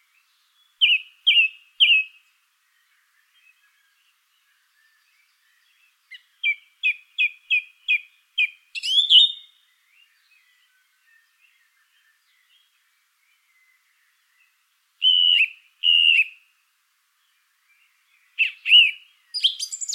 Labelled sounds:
Song Thrush (Turdus philomelos)
- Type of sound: song